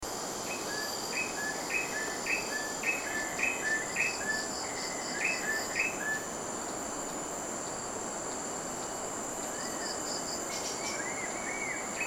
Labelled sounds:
Rufous-tailed Tailorbird (Orthotomus sericeus)
- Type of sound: song
- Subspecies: hesperius
- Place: Perak; Bukit Kinta, Sungai Pacat, Malaysia
- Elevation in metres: 150
- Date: 2009-11-23 08:40
- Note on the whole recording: Two cuts spliced together. Duet during the second half of the cut.Bird(s) singing from low levels in degraded forest and bamboo